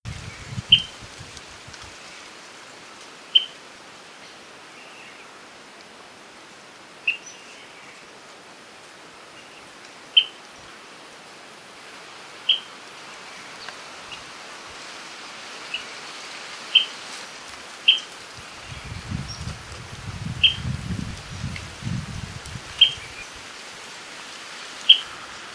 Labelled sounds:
Small-billed Elaenia (Elaenia parvirostris)
- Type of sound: call
- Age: adult
- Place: Nerópolis, Goiás-Fundação Paulo de Tarso, Brazil
- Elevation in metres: 850
- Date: 2021-09-16 11:33